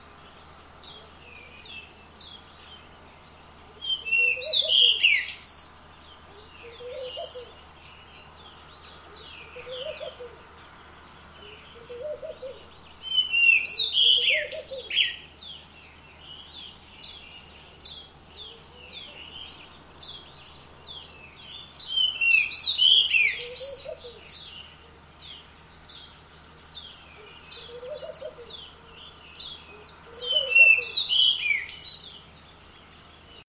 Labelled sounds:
Cape Rock Thrush (Monticola rupestris)
- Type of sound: song